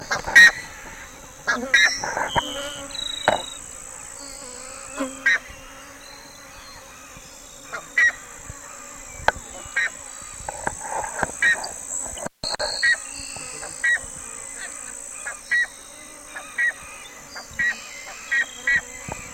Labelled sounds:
Buff-necked Ibis (Theristicus caudatus)
- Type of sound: flight call
- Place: Pampa Juliaca, PN Bahuaja-Sonene, Madre de Dios, Peru
- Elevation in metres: 165
- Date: 2009-09-28
- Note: 1st record for Peru